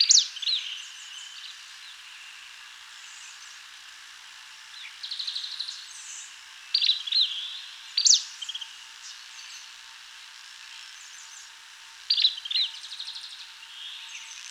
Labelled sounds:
Buff-breasted Flycatcher (Empidonax fulvifrons)